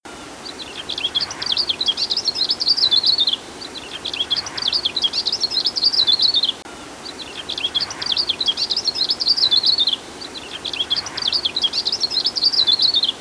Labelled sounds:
Cape Grassbird (Sphenoeacus afer)
- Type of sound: song
- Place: Grahamstown, Western District, Eastern Cape, South Africa
- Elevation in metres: 550
- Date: 2015-06-25 08:00
- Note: Song sequence given from an elevated perch in lush grassland